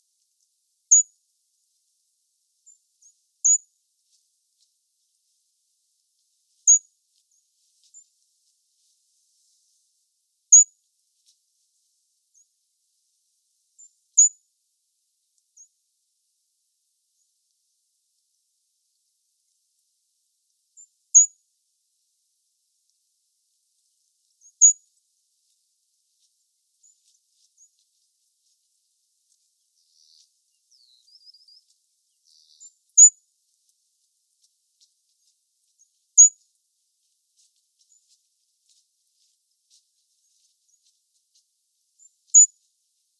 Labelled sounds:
Buffy Helmetcrest (Oxypogon stuebelii)
- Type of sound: call
- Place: Nevado del Ruiz, Colombia
- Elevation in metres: 4100
- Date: 2016-12-31 07:30